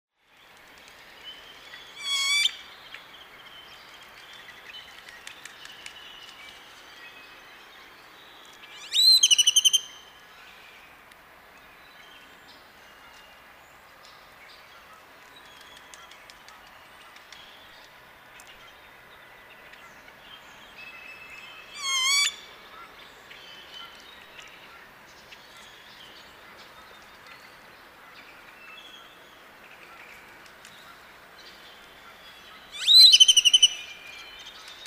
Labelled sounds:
Great-tailed Grackle (Quiscalus mexicanus)
- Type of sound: song
- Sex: male
- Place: Encanto Park (near Phoenix), Maricopa County, Arizona, United States
- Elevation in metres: 340
- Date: 2017-02-13 08:55